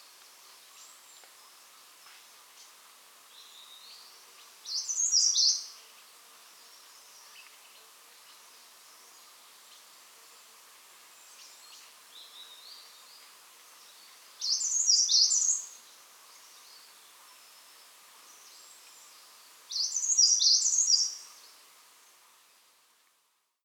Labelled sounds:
Davison's Leaf Warbler (Phylloscopus intensior)
- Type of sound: song